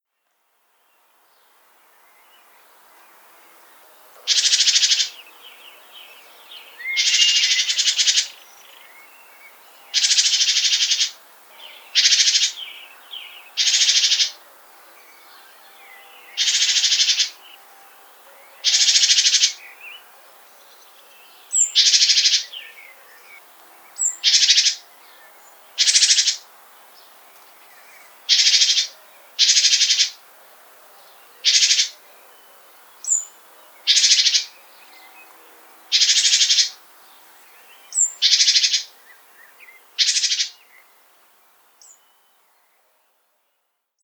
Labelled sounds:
Great Tit (Parus major)
- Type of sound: alarm call
- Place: Arnhem, Arnhem, Gelderland, Netherlands
- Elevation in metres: 10
- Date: 2019-05-05 05:26